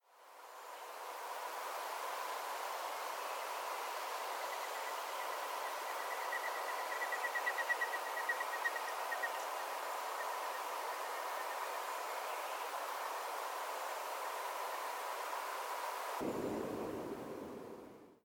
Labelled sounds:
Common Goldeneye (Bucephala clangula)
- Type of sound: wing noise
- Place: Stockholm, Stockholm Municipality, Stockholms län, Sweden
- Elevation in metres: 40
- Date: 2021-03-24 03:30